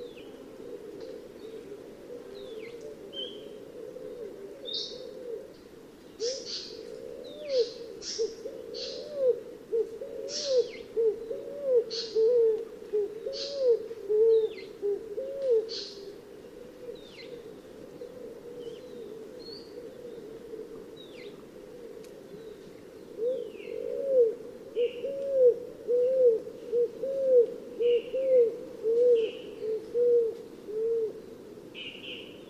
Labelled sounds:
Red-bellied Fruit Dove (Ptilinopus greyi)
- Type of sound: song